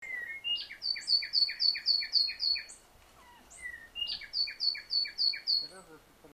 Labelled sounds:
Sepia-brown Wren (Cinnycerthia olivascens)
- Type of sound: song
- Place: Colombia Alto Galapagos, Colombia
- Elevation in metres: 1800
- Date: 2010-01-31 08:00